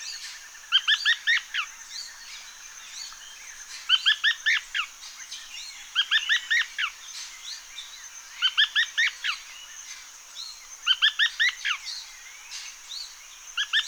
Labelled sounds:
Rufous-breasted Spinetail (Synallaxis erythrothorax)